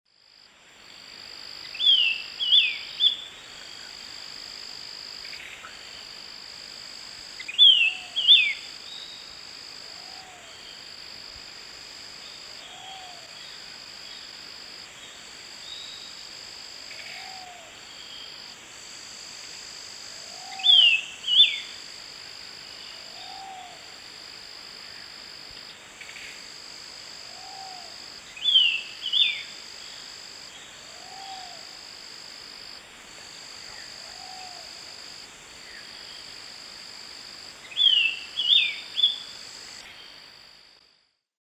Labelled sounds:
Ringed Antpipit (Corythopis torquatus)
- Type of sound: song
- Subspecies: sarayacuensis
- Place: Orellana: 'Yuturi Lodge', s-bank Río Napo, Ecuador
- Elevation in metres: 220